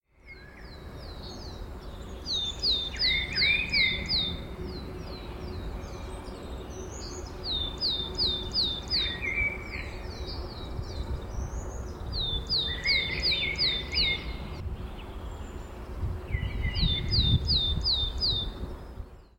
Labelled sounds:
Willow Tit (Poecile montanus)
- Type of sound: song
- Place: Berlin, Berlin, Germany
- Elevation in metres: 70
- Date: 2011-04-28 00:00